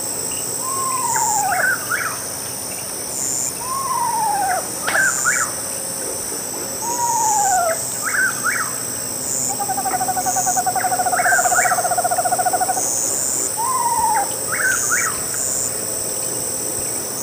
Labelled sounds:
Eastern Screech Owl (Megascops asio)
- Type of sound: song